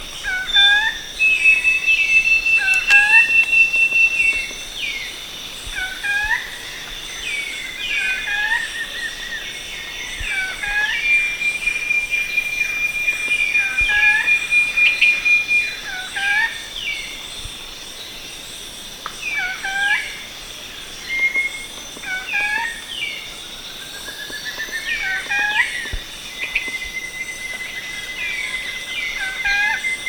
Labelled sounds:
Ruddy Foliage-gleaner (Clibanornis rubiginosus)
- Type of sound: song
- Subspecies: watkinsi
- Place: Pantiacolla, Peru
- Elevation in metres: 440
- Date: 2014-07-18 05:30
- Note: Calling from understory of terra firme at dawn